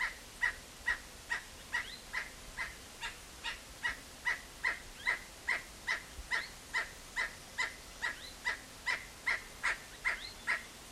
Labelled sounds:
White-throated Toucanet (Aulacorhynchus albivitta)
- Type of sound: song